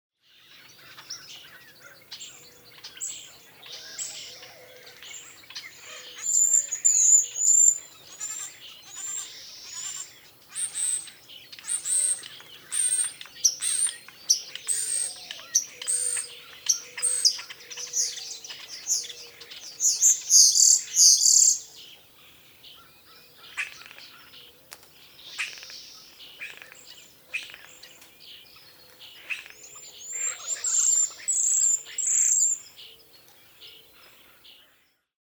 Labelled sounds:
Common Starling (Sturnus vulgaris)
- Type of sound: song
- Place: Rudnick Drive, Jamul, San Diego County, California, United States
- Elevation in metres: 700
- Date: 2021-04-24 07:55